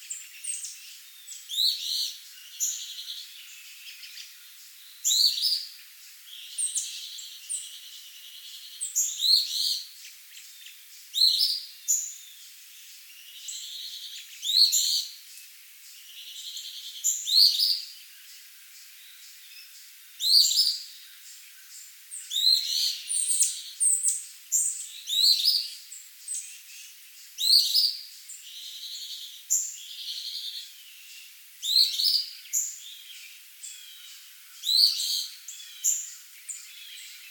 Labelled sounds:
Eastern Phoebe (Sayornis phoebe)